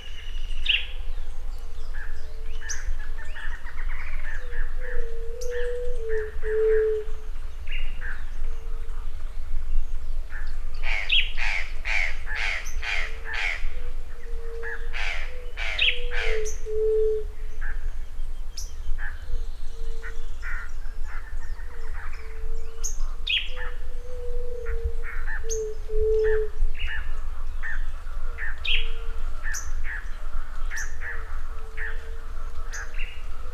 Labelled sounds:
Bolivian Slaty Antshrike (Thamnophilus sticturus)